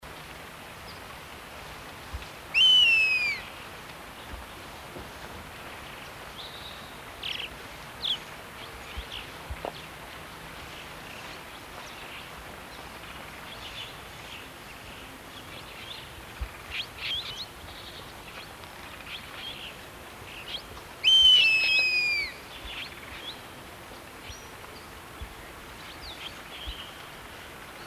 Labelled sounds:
Grey-lined Hawk (Buteo nitidus)
- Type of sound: call
- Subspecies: nitidus
- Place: Esmeraldas: Canandé, Ecuador
- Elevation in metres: 350
- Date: 2005-10-18 17:00